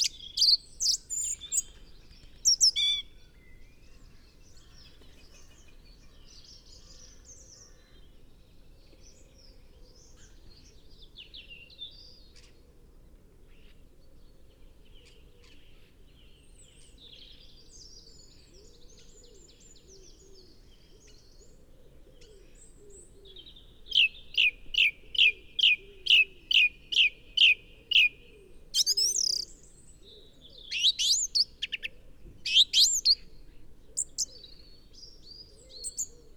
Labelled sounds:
Song Thrush (Turdus philomelos)
- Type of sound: song